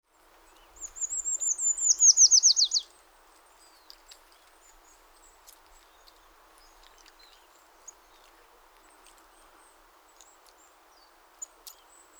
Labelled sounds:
Eurasian Treecreeper (Certhia familiaris)
- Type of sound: call, song
- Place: Gmina Lipowiec Kościelny, mławski, mazowieckie, Poland
- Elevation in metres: 170
- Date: 2017-03-08 10:00